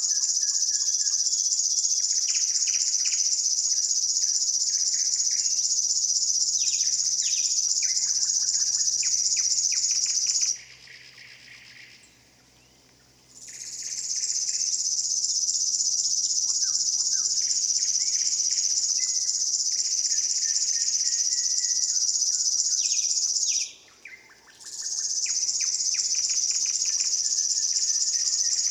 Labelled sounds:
River Warbler (Locustella fluviatilis)
- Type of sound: song